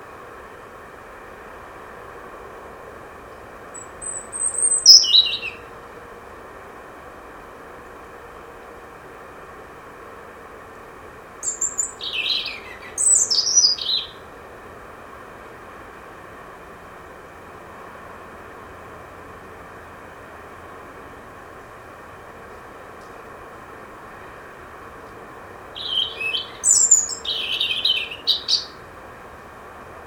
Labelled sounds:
European Robin (Erithacus rubecula)